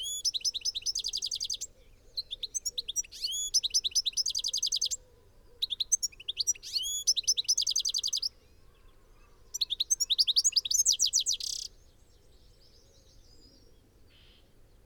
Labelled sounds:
European Goldfinch (Carduelis carduelis)